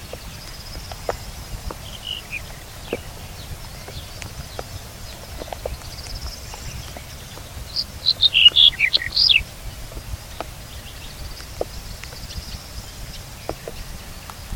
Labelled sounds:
Black-headed Bunting (Emberiza melanocephala)
- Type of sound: song